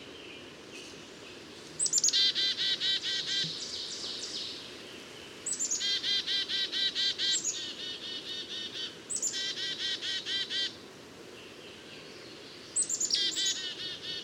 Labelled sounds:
Black-capped Chickadee (Poecile atricapillus)